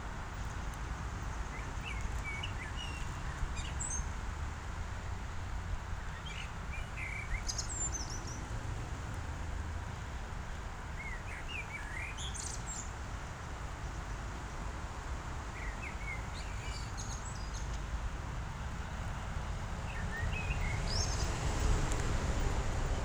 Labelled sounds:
Common Blackbird (Turdus merula)
- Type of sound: song